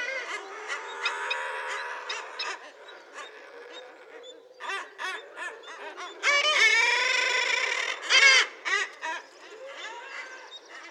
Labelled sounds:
Common Murre (Uria aalge)
- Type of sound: call